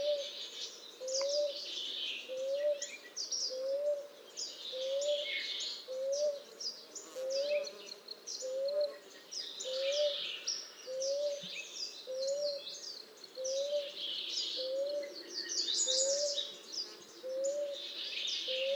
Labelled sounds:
Common Ground Dove (Columbina passerina)
- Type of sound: song